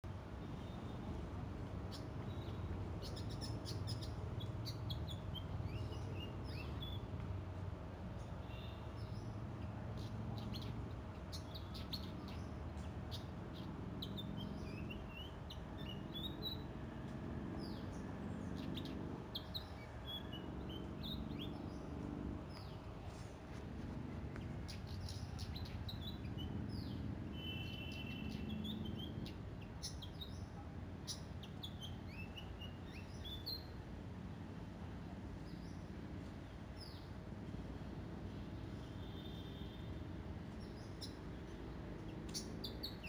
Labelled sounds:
White-spotted Fantail (Rhipidura albogularis)
- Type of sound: song
- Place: NCL Innovation park, Pune, Maharashtra, India
- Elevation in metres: 600
- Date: 2016-11-15 13:30